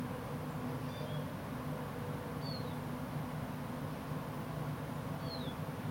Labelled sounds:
Eurasian Siskin (Spinus spinus)
- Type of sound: flight call
- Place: Troyes, Aube, Grand Est, France
- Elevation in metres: 120
- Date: 2018-11-03 07:00